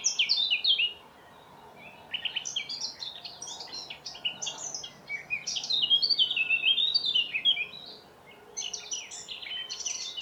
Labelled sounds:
Eurasian Blackcap (Sylvia atricapilla)